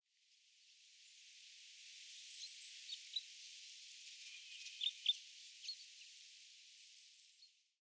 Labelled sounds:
Red Crossbill (Loxia curvirostra)
- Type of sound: flight call
- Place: Westenschouwen, Schouwen-Duiveland, Zeeland, Netherlands
- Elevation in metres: 10
- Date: 2023-11-04 09:58
- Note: N14